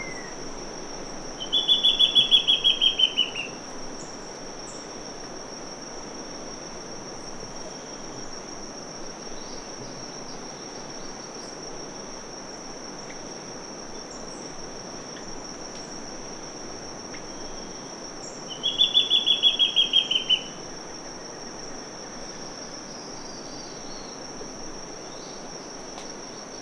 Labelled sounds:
Western Fire-eye (Pyriglena maura)
- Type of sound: song
- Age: adult
- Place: Pava Negra Nature Reserve - Florencia, Caquetá., Colombia
- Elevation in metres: 1400
- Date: 2023-08-21 16:00